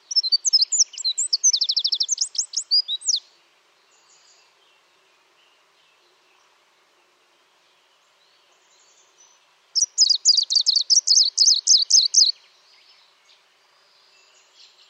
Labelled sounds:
Greenish Warbler (Phylloscopus trochiloides)